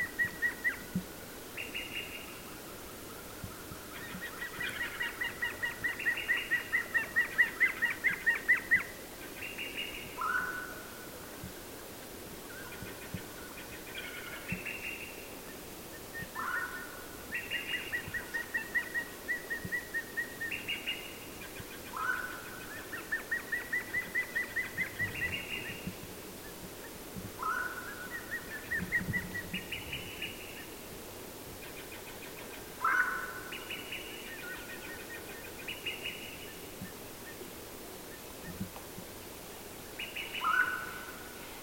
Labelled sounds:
Mountain Quail (Oreortyx pictus)
- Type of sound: call